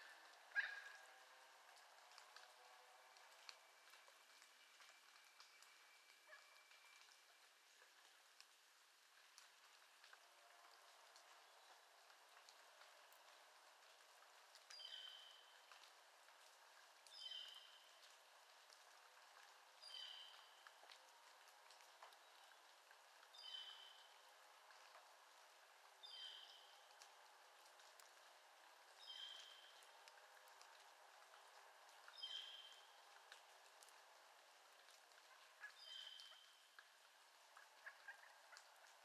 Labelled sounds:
Eared Quetzal (Euptilotis neoxenus)
- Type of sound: song